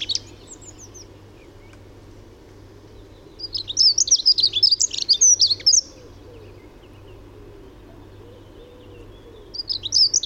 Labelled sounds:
Dunnock (Prunella modularis)
- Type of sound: song